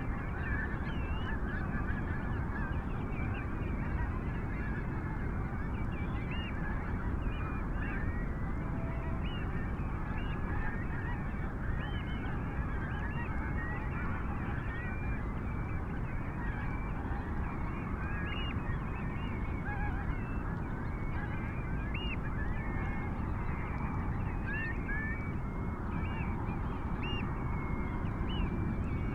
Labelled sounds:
Pink-footed Goose (Anser brachyrhynchus)